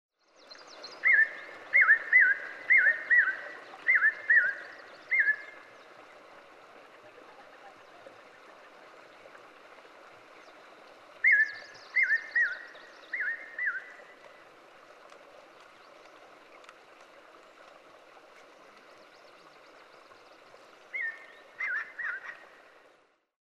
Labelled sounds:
Giant Laughingthrush (Ianthocincla maxima)